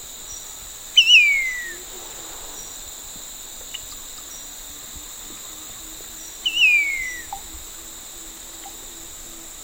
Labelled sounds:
Jerdon's Baza (Aviceda jerdoni)
- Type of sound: flight call
- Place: Lower Kinabatangan River, Sabah, Borneo, Malaysia
- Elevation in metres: 10
- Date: 2015-11-11 10:30